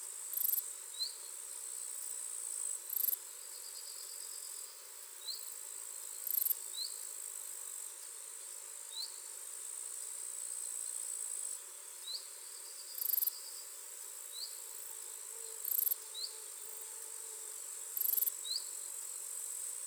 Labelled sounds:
Common Chiffchaff (Phylloscopus collybita)